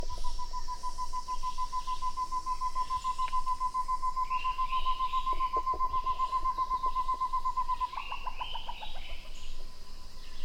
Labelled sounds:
Short-tailed Antthrush (Chamaeza campanisona)
- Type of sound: song
- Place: Taió, Santa Catarina, Brazil
- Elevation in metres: 340
- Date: 2018-12-29 10:30